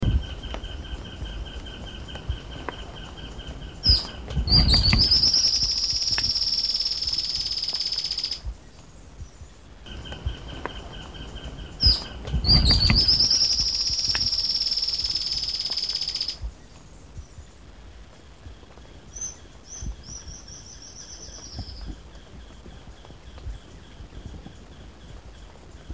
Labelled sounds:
White-browed Spinetail (Hellmayrea gularis)
- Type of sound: call, song
- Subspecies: gularis
- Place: Zamora-Chinchipe: S Estación Científica San Francisco, Ecuador
- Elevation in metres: 2300
- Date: 1999-10-10 08:00